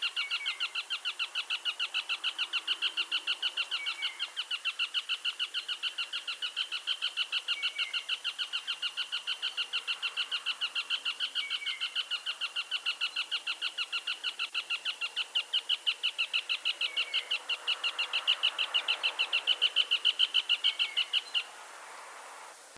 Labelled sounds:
Diademed Tapaculo (Scytalopus schulenbergi)
- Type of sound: song